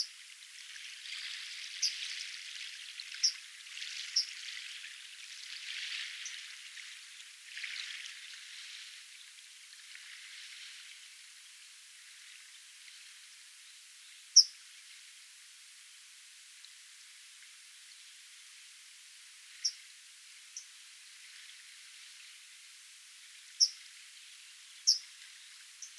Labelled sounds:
Yellowhammer (Emberiza citrinella)